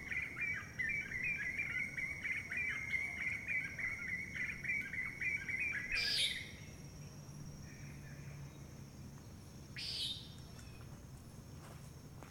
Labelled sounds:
Common Nighthawk (Chordeiles minor)
- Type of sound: call